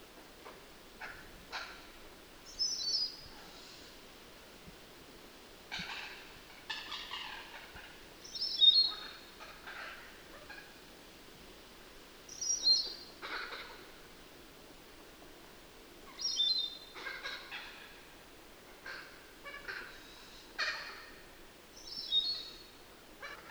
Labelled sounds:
Russet Nightingale-Thrush (Catharus occidentalis)
- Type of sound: song